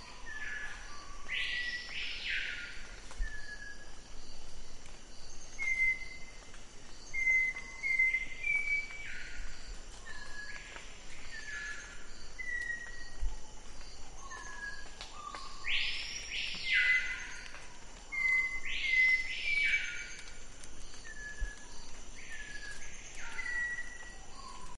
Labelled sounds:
Southern Nightingale-Wren (Microcerculus marginatus)
- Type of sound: song